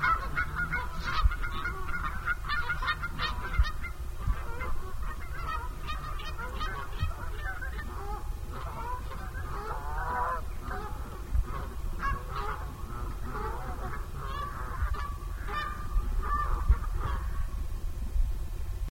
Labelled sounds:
Canada Goose (Branta canadensis)
- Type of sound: flight call